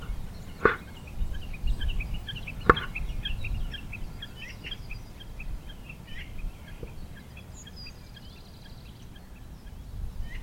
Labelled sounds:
Common Snipe (Gallinago gallinago)
- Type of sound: call
- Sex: female
- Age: adult
- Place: Kampinos National Park (near Brzozówka), nowodworski, mazowieckie, Poland
- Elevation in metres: 70
- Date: 2021-04-04 09:00